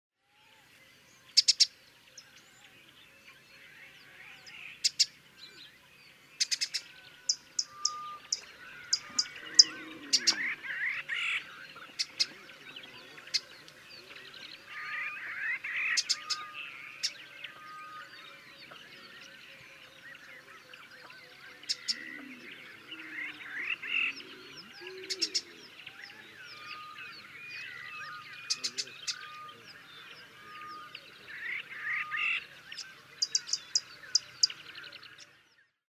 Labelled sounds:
Black-bellied Sunbird (Cinnyris nectarinioides)